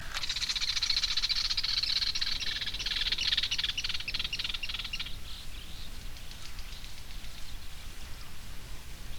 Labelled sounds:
Curve-billed Reedhaunter (Limnornis curvirostris)
- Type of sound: excited calls
- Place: Taim area, Rio Grande do Sul, Brazil
- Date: 2005-08-07 10:00
- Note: ID certainty 100%. (Archiv. tape 381 side B track 23 seq. B)